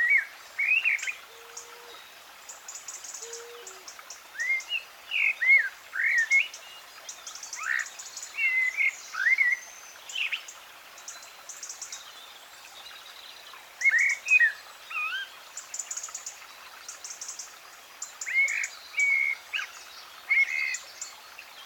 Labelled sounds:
Common Blackbird (Turdus merula)